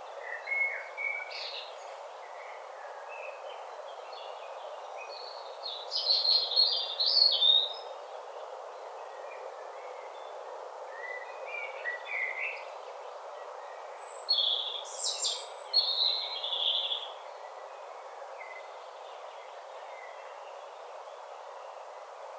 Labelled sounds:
European Robin (Erithacus rubecula)
- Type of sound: song